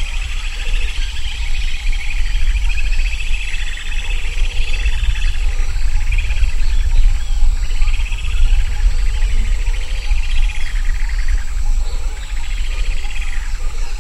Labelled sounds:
Purus Jacamar (Galbalcyrhynchus purusianus)
- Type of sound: song